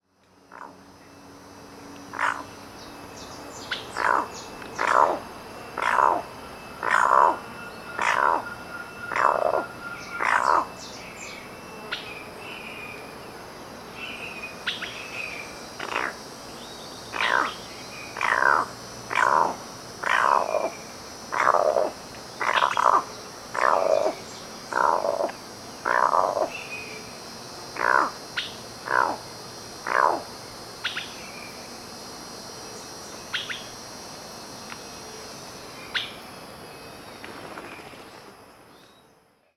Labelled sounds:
Spot-billed Toucanet (Selenidera maculirostris)
- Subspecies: maculirostris
- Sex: male
- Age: adult
- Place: Paraje María Soledad, Dpto Gral Belgrano, Misiones, Argentina
- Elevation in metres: 340
- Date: 2022-12-09 07:30
- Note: Un individuo vocalizando en cercanías al centro de recepción de la Reserva Natural Privada Maynumby